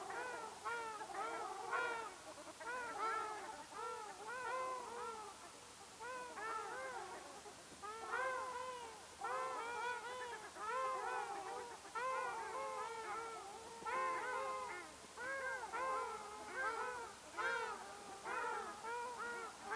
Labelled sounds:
Ruddy Shelduck (Tadorna ferruginea)
- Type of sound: call
- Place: Suedsee, Laupheim, Biberach, Tübingen, Baden-Württemberg, Germany
- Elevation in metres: 500
- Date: 2024-01-13 06:00